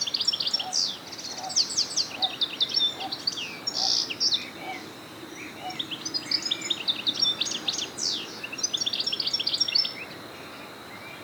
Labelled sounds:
European Goldfinch (Carduelis carduelis)
- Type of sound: song